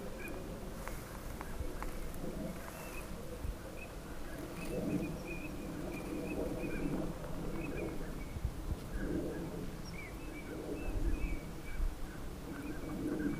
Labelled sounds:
Green-winged Teal (Anas carolinensis)
- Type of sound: call